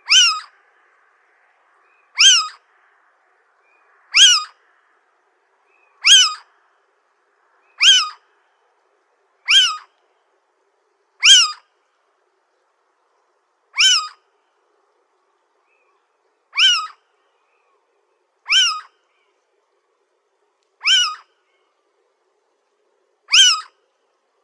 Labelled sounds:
Little Owl (Athene noctua)